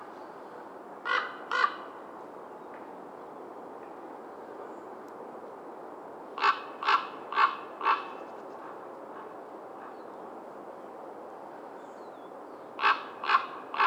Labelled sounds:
Northern Raven (Corvus corax)
- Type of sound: call
- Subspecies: corax
- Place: Frankfurt am Main, Hessen, Germany
- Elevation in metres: 140
- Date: 2024-01-11 15:00